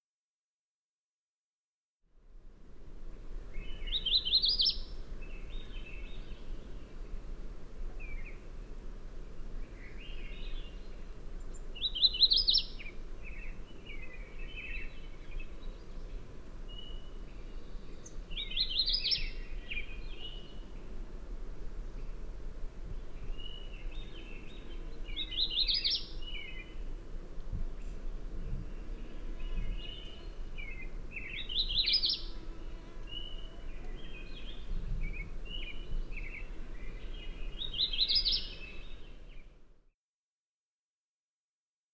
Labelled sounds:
Audubon's Warbler (Setophaga auduboni)
- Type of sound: song
- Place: Fraser-Fort George G (near Summit Lake), Fraser-Fort George, British Columbia, Canada
- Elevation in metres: 650
- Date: 2017-06-18 20:00